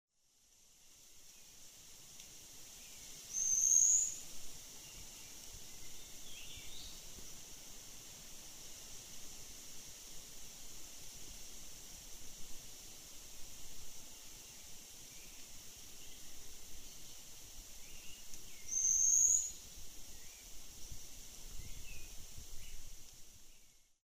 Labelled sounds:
Eye-ringed Flatbill (Rhynchocyclus brevirostris)
- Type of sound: call
- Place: Juayua, Sonsonate, El Salvador
- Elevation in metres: 1800
- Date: 2016-06-27 07:30